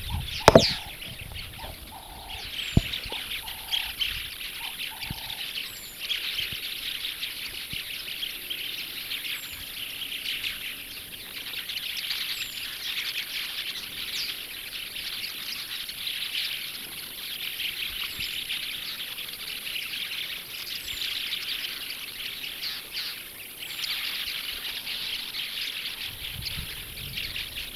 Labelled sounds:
South African Cliff Swallow (Petrochelidon spilodera)
- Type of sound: call